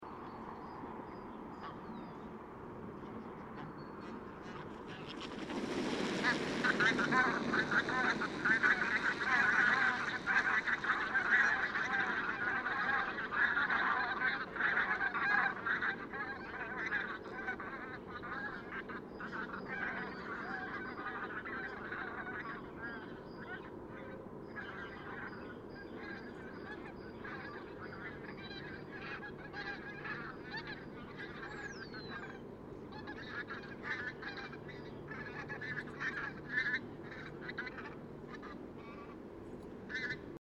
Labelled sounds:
Tundra Bean Goose (Anser serrirostris)
- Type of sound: flight call
- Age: adult, juvenile
- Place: Geel, Antwerpen, Vlaanderen, Belgium
- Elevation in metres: 10
- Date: 2020-01-27 13:00